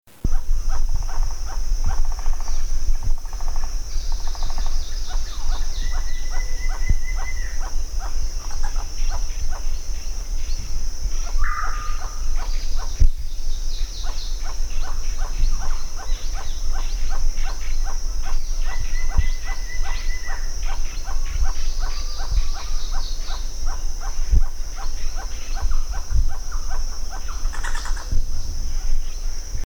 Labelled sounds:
Black-throated Toucanet (Aulacorhynchus atrogularis)
- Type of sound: song
- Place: Amazonia Lodge, Alto Madre de Dios, Peru
- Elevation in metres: 500
- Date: 2003-09-02 9:00